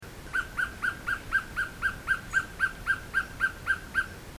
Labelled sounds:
Blackish Tapaculo (Scytalopus latrans)
- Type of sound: song
- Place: Parque Natural Chicaque, Cundinamarca, Colombia
- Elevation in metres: 2600
- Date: 2014-02-18 11:00